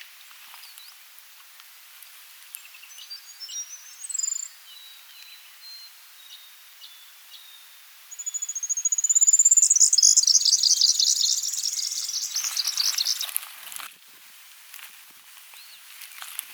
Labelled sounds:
Splendid Fairywren (Malurus splendens)
- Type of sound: song